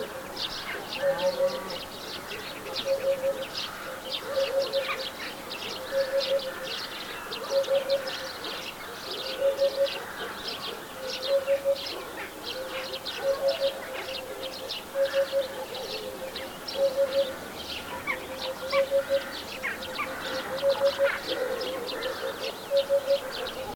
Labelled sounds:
Eurasian Hoopoe (Upupa epops)
- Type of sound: song